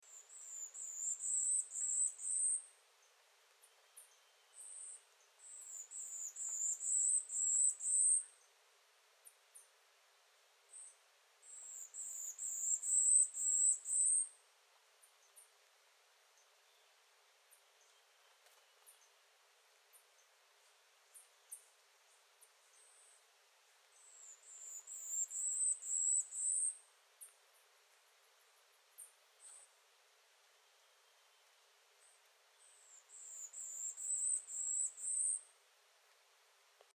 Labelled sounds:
Tanager Finch (Oreothraupis arremonops)
- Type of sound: song
- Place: La Eme, Urrao, Antioquia, Colombia
- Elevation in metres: 2700
- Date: 2017-07-28 18:00